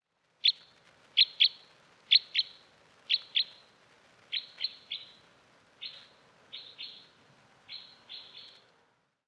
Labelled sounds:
Red Crossbill (Loxia curvirostra)
- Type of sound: flight call
- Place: Bäcksjön, Umeå, Västerbottens län, Sweden
- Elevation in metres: 70
- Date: 2024-03-08 08:00
- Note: SNR 55dB (ISO/ITU). Call type N4/C